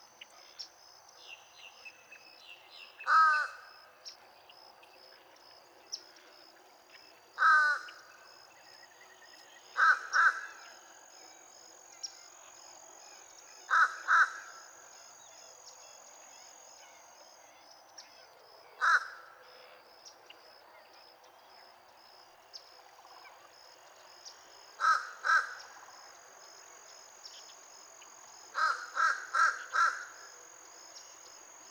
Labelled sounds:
Fish Crow (Corvus ossifragus)
- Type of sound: call